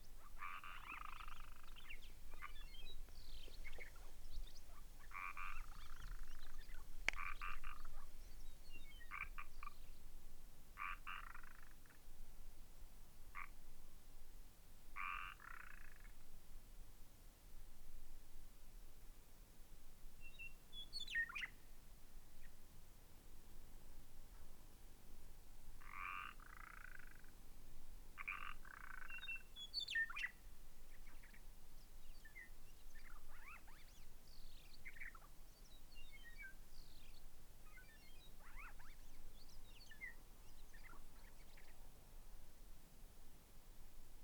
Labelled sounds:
Western Meadowlark (Sturnella neglecta)